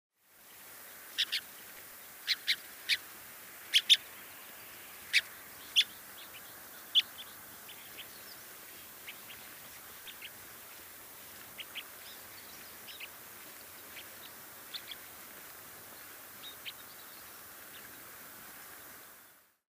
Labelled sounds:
Black Rosy Finch (Leucosticte atrata)
- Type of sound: call, flight call
- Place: Beartooth Pass area, Carbon County, Montana, United States
- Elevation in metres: 3100
- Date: 2015-06-03 09:19
- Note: pair at close range, they took flight and I think at least last close call was in flight, more distant calling Black Rosy-finches are heard after that along with a faint singing Horned Lark